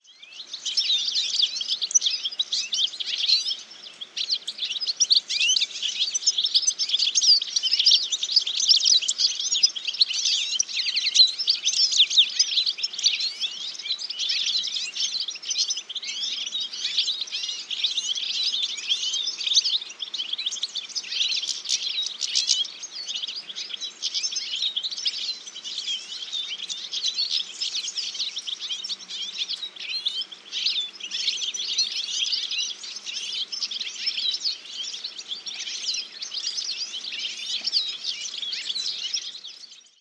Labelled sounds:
European Goldfinch (Carduelis carduelis)
- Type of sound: call
- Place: Umeå stad, Västerbottens län, Sweden
- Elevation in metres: 10
- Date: 2021-11-04 12:00